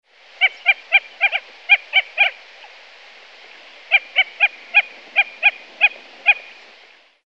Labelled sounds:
White-backed Stilt (Himantopus melanurus)
- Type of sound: call
- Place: Laguna Leleque, Chubut, Argentina